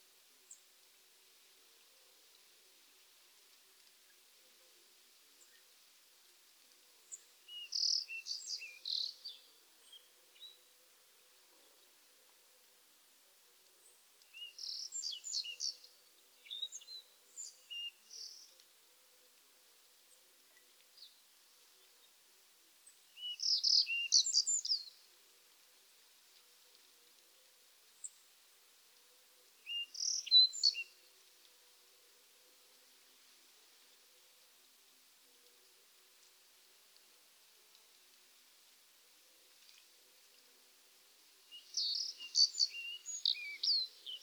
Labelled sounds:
Black-faced Bunting (Emberiza spodocephala)
- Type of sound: song